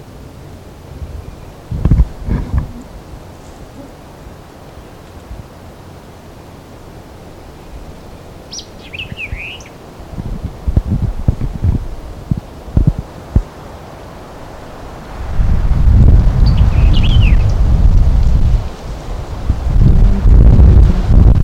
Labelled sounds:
White-eyed Vireo (Vireo griseus)
- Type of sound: song